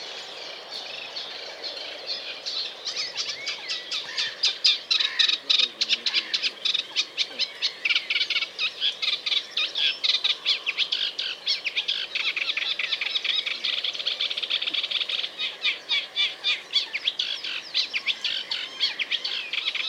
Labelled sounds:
Eurasian Reed Warbler (Acrocephalus scirpaceus)
- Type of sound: song
- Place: Hensies, Hainaut, Wallonie, Belgium
- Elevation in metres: 20
- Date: 2021-05-20 09:00